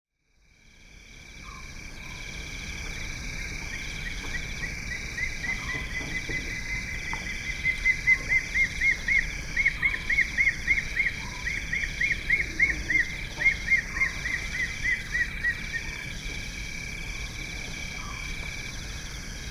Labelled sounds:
Spotted Thick-knee (Burhinus capensis)
- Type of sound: song
- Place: Kafue National Park, Zambia
- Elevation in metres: 1100
- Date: 2023-08-26 21:30